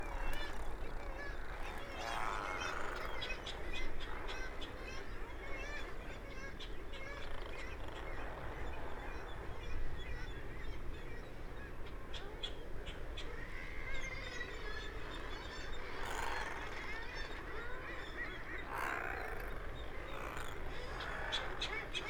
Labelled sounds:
Razorbill (Alca torda)
- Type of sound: call
- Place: Bempton, East Riding of Yorkshire, England, United Kingdom
- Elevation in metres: 70
- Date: 2016-04-10 06:37